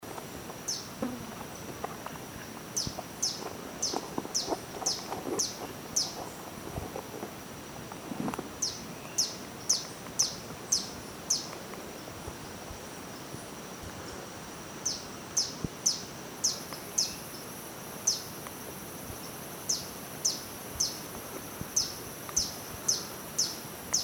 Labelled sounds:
Brown Violetear (Colibri delphinae)
- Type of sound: song
- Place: Campo Verde, Tumbes, Peru
- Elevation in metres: 850
- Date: 2009-06-14 14:55